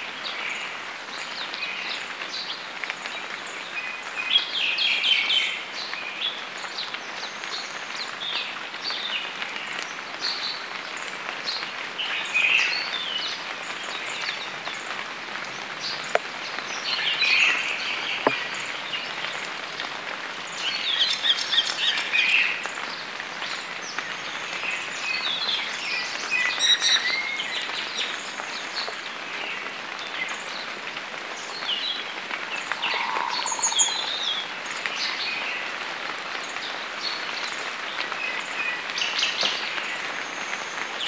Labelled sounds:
Common Myna (Acridotheres tristis)